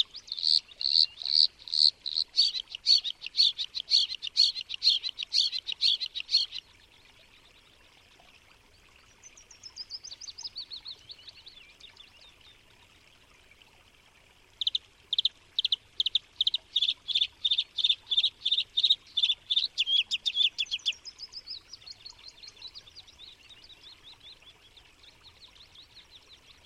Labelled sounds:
Bluethroat (Luscinia svecica)
- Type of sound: song